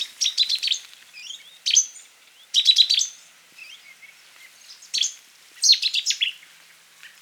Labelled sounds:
Cetti's Warbler (Cettia cetti)
- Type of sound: aberrant, alarm call, imitation, song
- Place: Armorique Natural Regional Park (near Ouessant), Finistère, Bretagne, France
- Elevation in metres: 30
- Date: 2021-11-11 08:00